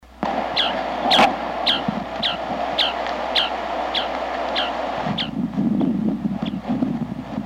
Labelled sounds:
Neblina Tapaculo (Scytalopus altirostris)
- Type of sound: song
- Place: San Martín: PN Río Abiseo 3700 m, Peru
- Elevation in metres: 3700
- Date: 1999-12-16